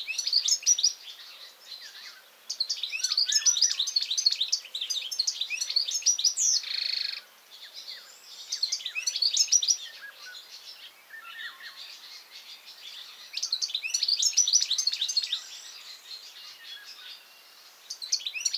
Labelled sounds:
European Goldfinch (Carduelis carduelis)
- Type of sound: song